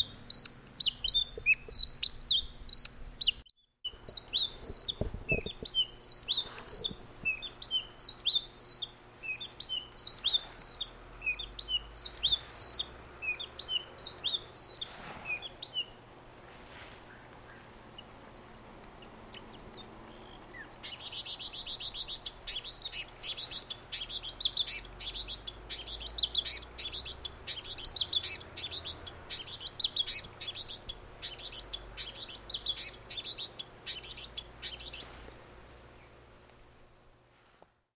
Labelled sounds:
Timberline Wren (Thryorchilus browni)